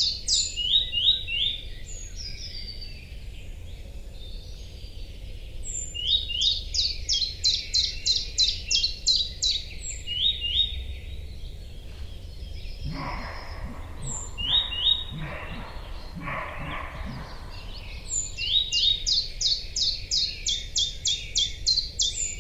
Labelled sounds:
Common Chiffchaff (Phylloscopus collybita)
- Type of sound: song